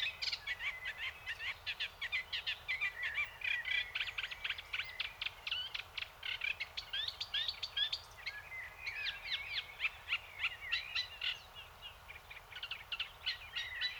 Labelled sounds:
Eurasian Reed Warbler (Acrocephalus scirpaceus)
- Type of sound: song